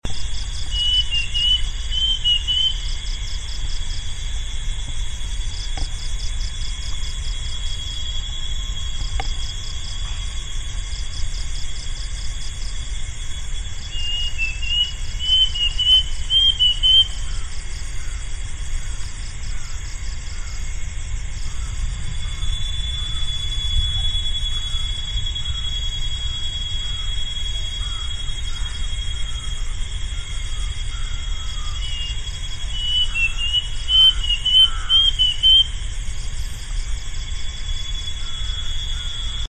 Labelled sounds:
Plaintive Cuckoo (Cacomantis merulinus)
- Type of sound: song
- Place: Pinang Jatus, Gunung Lumut Protection Forest, East Kalimantan, Borneo, Indonesia
- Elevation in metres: 75
- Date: 2005-02-14
- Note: Late afternoon. Along road to Belimbing. Bird singing from top of a shrub. This is the so-called 'rising' song ('piet-van-vliet')